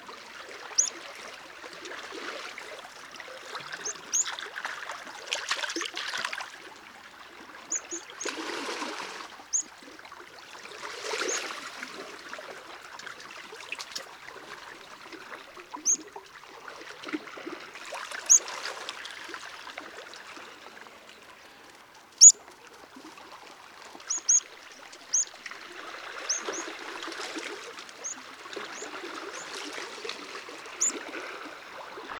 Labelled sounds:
European Rock Pipit (Anthus petrosus)
- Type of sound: call